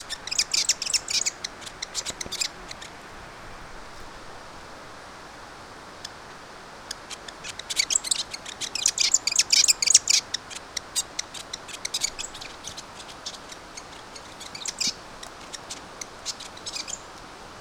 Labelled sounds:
New Zealand Fantail (Rhipidura fuliginosa)
- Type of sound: song
- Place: Bealey, Selwyn District, Canterbury, New Zealand
- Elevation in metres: 650
- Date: 2015-04-04 09:30